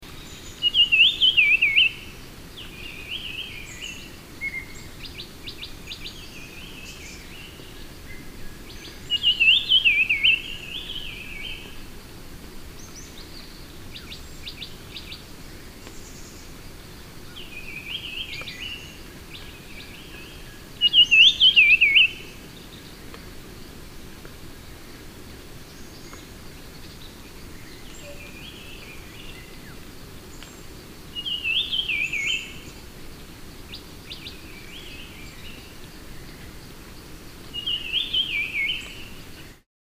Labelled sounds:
Brown-cheeked Fulvetta (Alcippe poioicephala)
- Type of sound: song
- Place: Paya Wa northeast transect, Alaungdaw Kathapa National Park, Myanmar
- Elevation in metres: 410
- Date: 2006-09-09 07:33
- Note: Two individuals, one close and one far